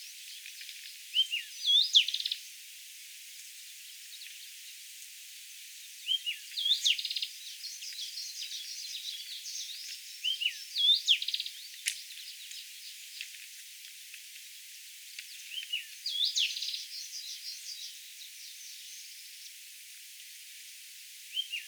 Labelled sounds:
Happy Wren (Pheugopedius felix)
- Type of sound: song